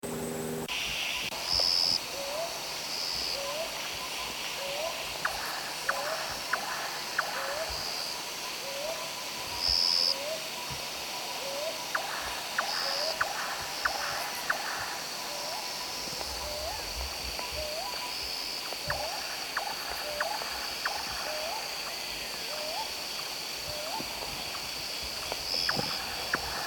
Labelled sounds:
Brown Hawk-Owl (Ninox scutulata)
- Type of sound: call
- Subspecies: burmanica
- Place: Khao Yai National Park, North Eastern Thailand, Thailand
- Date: 2001-01-02
- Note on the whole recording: night time calls